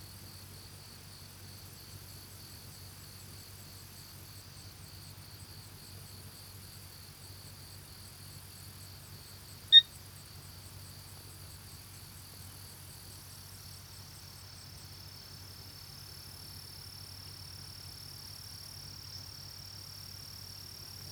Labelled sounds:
Sora (Porzana carolina)
- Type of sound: call